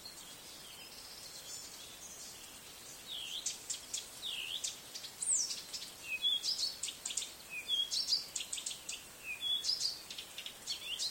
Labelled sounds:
Blyth's Reed Warbler (Acrocephalus dumetorum)
- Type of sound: song